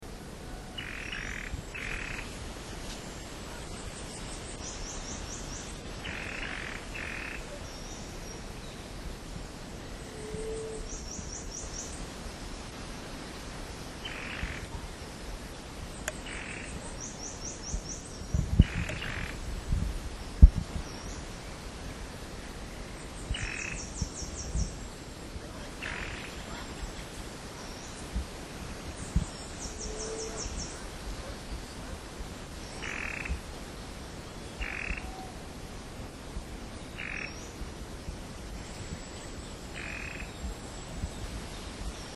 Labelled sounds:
Ochre-faced Tody-Flycatcher (Poecilotriccus plumbeiceps)
- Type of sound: call
- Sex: female, male
- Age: adult
- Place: RPPN Cachoeira, Tanque d'Arca, State of Alagoas, Brazil
- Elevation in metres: 420
- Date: 2009-12-06 08:30